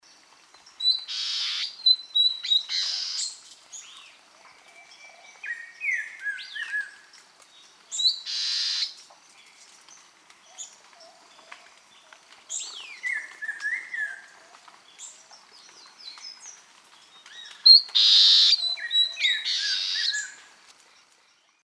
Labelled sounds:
Ochre-rumped Antbird (Drymophila ochropyga)
- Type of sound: female song, song
- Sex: male
- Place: Boa Nova, BA - wet forest, Brazil
- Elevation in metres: 825
- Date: 2002-07-23 07:31
- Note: Humid forest. Male song, followed immediately by female song